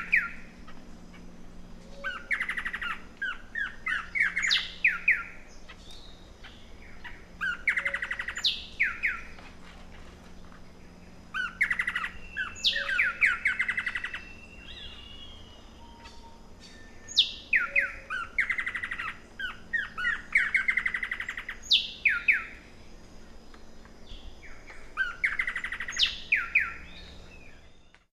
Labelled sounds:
Blackish Antbird (Cercomacroides nigrescens)
- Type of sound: song